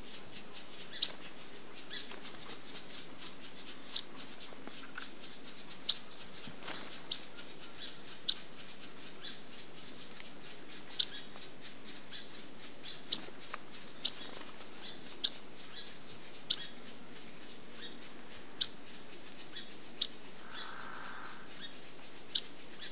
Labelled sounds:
Audubon's Warbler (Setophaga auduboni)
- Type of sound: call